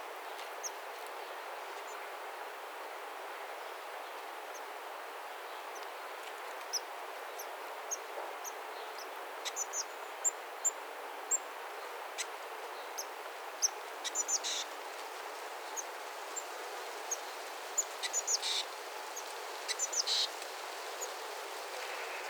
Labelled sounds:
Eurasian Blue Tit (Cyanistes caeruleus)
- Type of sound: call